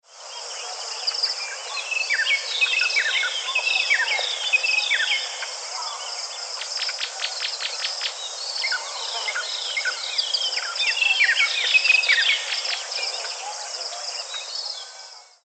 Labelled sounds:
White-browed Robin-Chat (Cossypha heuglini)
- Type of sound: song
- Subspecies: heuglini
- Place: Gwassi Hills (western foothills), Nyanza, Kenya
- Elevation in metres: 1150
- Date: 2015-10-31 08:45